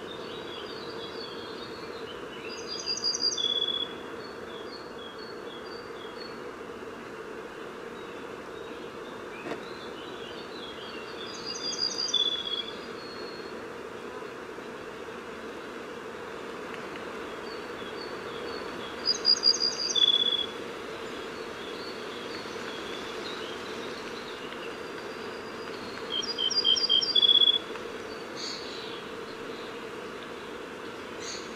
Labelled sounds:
Ortolan Bunting (Emberiza hortulana)
- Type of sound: song